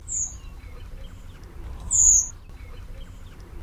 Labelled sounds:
Redwing (Turdus iliacus)
- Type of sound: call
- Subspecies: iliacus
- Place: Lapinjärvi, Laukaa, Central Finland, Finland
- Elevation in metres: 90
- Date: 2009-04-20 07:00